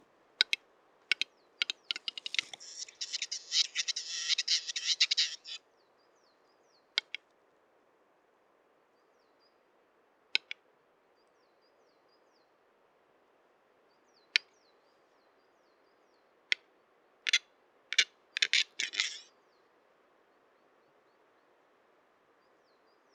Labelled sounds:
Western Capercaillie (Tetrao urogallus)
- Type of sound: song
- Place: Bellefontaine, Jura, Bourgogne-Franche-Comté, France
- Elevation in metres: 1300
- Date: 2021-04-19 06:30